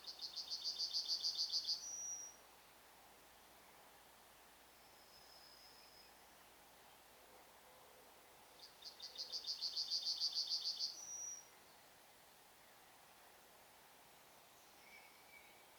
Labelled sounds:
Yellowhammer (Emberiza citrinella)
- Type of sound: song